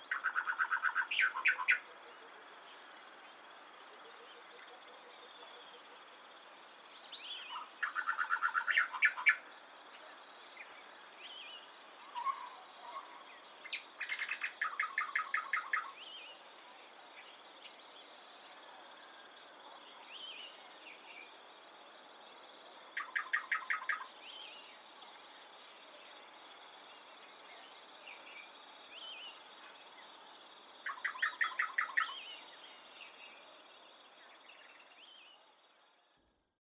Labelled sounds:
Lesser Swamp Warbler (Acrocephalus gracilirostris)
- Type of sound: song